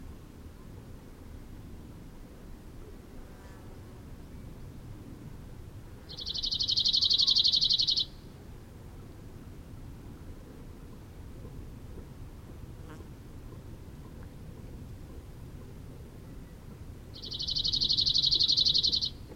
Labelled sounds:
Cirl Bunting (Emberiza cirlus)
- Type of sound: song